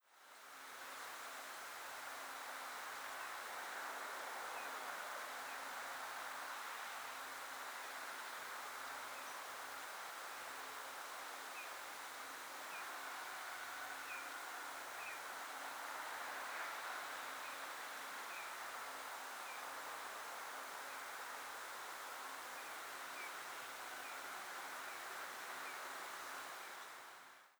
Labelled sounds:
Eurasian Dotterel (Charadrius morinellus)
- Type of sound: nocturnal flight call
- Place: Kabeltromlebakken, Grenen, Skagen, Fredrikshavn Kommune, Denmark
- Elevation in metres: 0
- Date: 2020-08-27 04:56